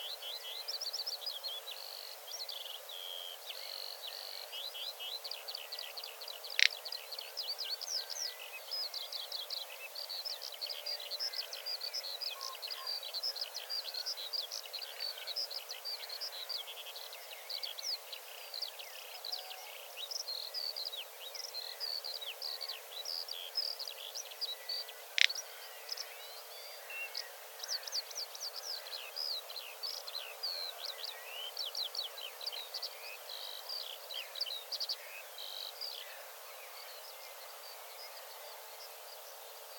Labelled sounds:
Little Bustard (Tetrax tetrax)
- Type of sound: song